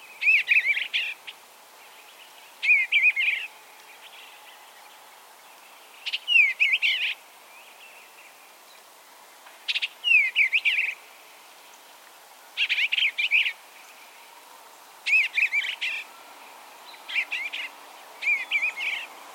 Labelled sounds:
Eastern Bluebird (Sialia sialis)
- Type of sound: song